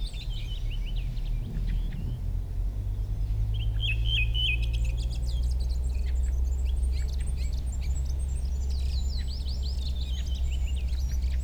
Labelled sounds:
Redwing (Turdus iliacus)
- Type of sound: song